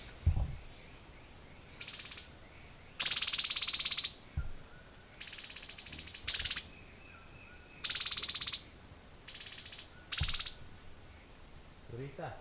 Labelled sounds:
Grey-bellied Antbird (Ammonastes pelzelni)
- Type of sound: song